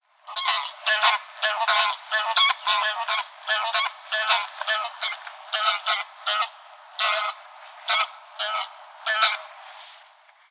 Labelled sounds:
Greylag Goose (Anser anser)
- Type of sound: alarm call
- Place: Heide-Ruesdorfer Moor, Dithmarschen, Schleswig-Holstein, Germany
- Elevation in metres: 0
- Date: 2013-03-01 11:38
- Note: Three birds which came up, disturbed by me. Near a pond in former bogland, now shrubs, alders and former meadows